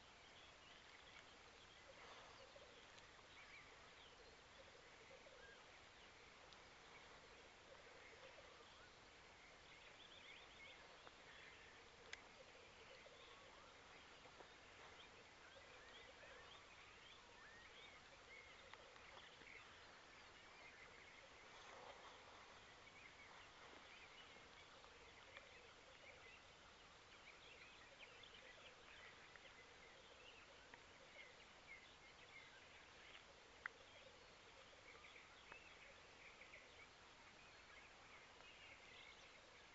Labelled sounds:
Black Grouse (Lyrurus tetrix)
- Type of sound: song